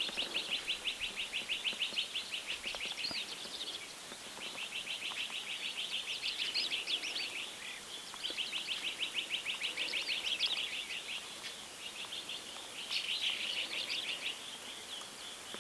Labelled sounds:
Eastern Rock Nuthatch (Sitta tephronota)
- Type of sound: call
- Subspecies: tephronota
- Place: Zhanakorgan District, Kyzylorda Province, Kazakhstan
- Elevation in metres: 360
- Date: 2014-05-03 07:00